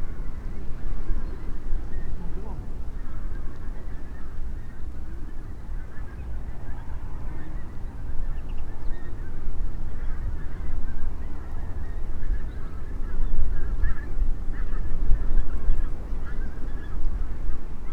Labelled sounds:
Pink-footed Goose (Anser brachyrhynchus)